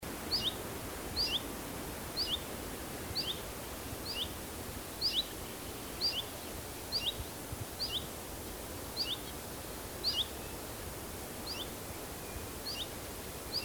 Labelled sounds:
Common Chiffchaff (Phylloscopus collybita)
- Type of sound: alarm call
- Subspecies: collybita
- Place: Hallands Väderö, Sweden
- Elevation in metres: 5
- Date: 2017-05-04 15:45